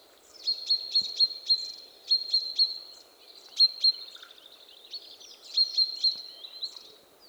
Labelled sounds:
Common Chaffinch (Fringilla coelebs)
- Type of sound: call
- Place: Aliste (near Abejera), Zamora, Castilla y León, Spain
- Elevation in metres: 800
- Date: 2024-04-04 10:00